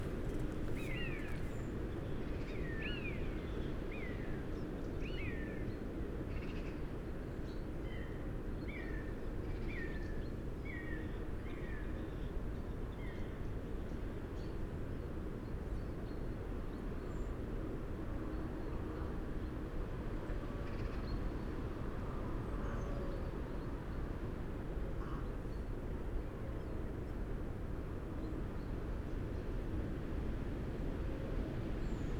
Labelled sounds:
Common Buzzard (Buteo buteo)
- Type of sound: call, flight call
- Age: adult
- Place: Ryedale District, (near West Lutton), North Yorkshire, England, United Kingdom
- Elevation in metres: 110
- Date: 2019-12-14 08:42
- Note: Buzzard call ... parabolic ... not filtered ... parabolic